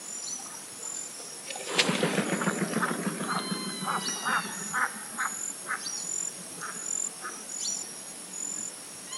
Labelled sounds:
Muscovy Duck (Cairina moschata)
- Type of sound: flight call
- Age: adult
- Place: Inajá, State of Paraná, Brazil
- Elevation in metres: 280
- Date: 2021-10-20 17:30